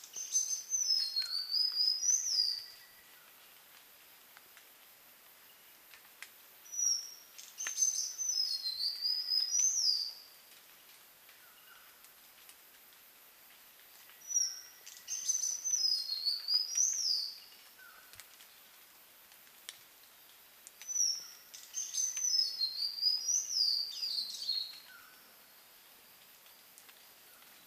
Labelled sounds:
White-gorgeted Flycatcher (Anthipes monileger)
- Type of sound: song